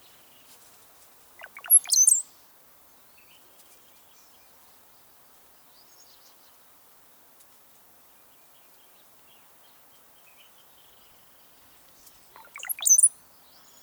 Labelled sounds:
Brown-headed Cowbird (Molothrus ater)
- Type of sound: song